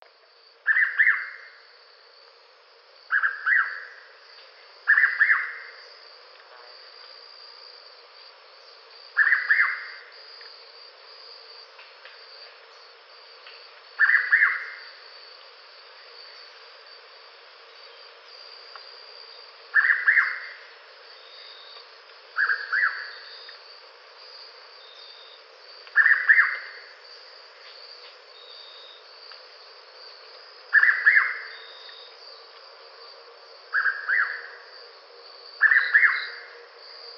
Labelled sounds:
Elegant Pitta (Pitta elegans)
- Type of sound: song
- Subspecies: maria
- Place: KM51 Forest Patches, 8km East of Lewa, Indonesia
- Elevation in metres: 650
- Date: 2017-06-07 17:30